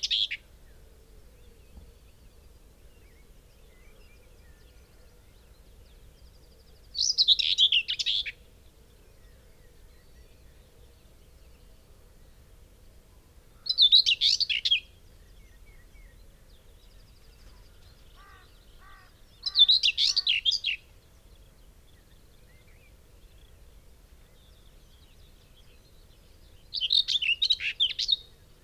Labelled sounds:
Common Whitethroat (Curruca communis)
- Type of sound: song